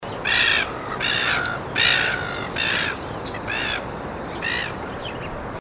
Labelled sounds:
Brown-hooded Gull (Chroicocephalus maculipennis)
- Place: Laguna El Peral, Chile
- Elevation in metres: 10
- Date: 2008-10-04 16:30